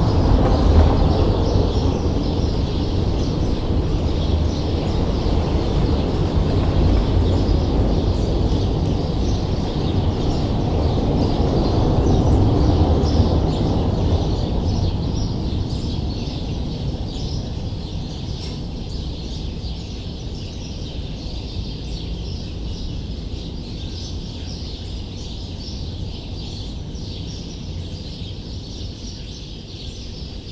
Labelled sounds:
House Sparrow (Passer domesticus)
- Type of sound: song